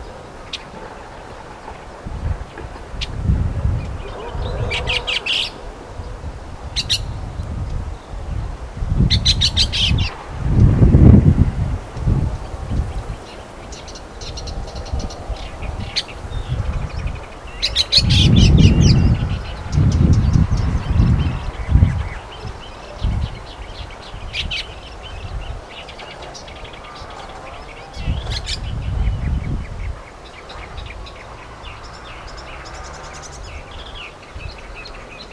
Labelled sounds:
Daurian Starling (Agropsar sturninus)